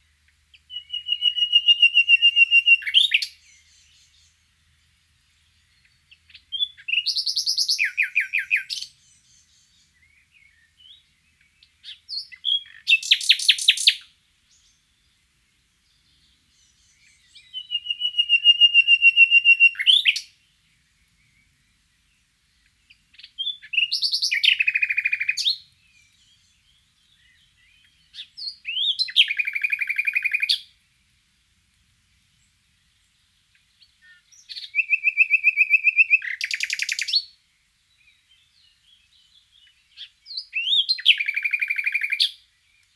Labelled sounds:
Common Nightingale (Luscinia megarhynchos)
- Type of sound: song